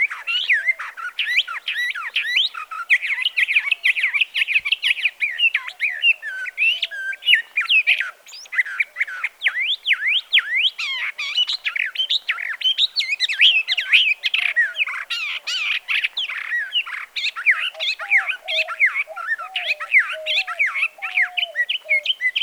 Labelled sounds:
Grey Thrasher (Toxostoma cinereum)
- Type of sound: call